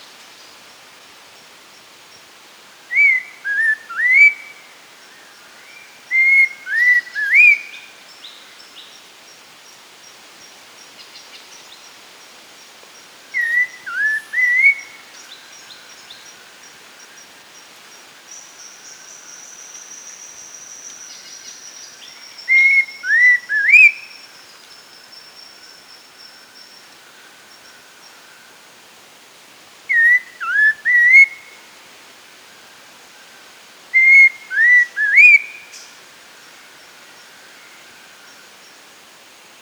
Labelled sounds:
Abbott's Babbler (Malacocincla abbotti)
- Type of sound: song